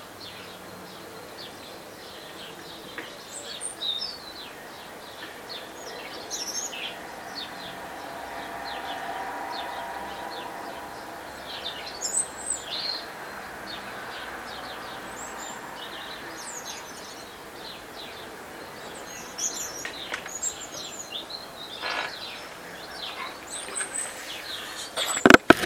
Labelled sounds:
European Robin (Erithacus rubecula)
- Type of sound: song